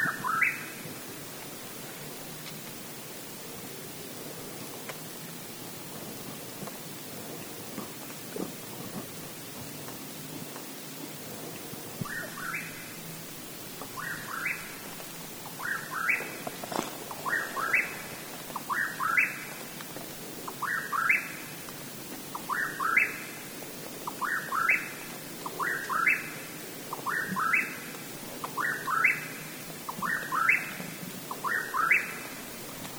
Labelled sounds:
Mexican Whip-poor-will (Antrostomus arizonae)
- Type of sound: song